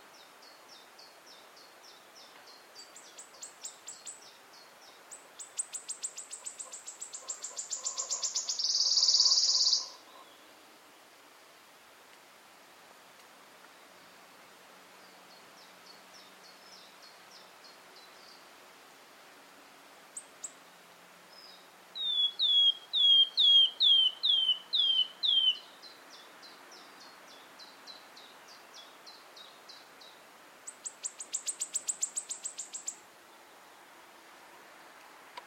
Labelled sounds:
Wood Warbler (Phylloscopus sibilatrix)